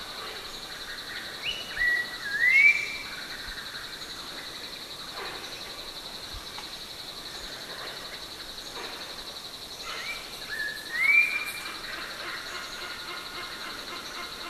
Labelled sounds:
Tanzanian Illadopsis (Illadopsis distans)